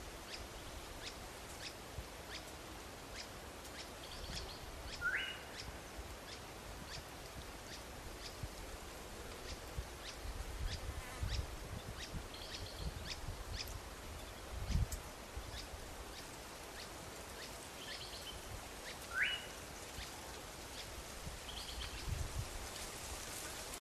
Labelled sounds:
Pale-browed Tinamou (Crypturellus transfasciatus)
- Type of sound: song